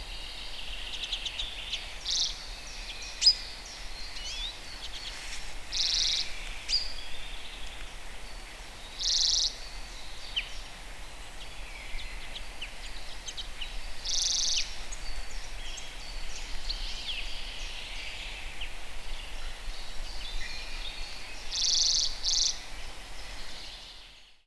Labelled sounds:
Lesser Redpoll (Acanthis cabaret)
- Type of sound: call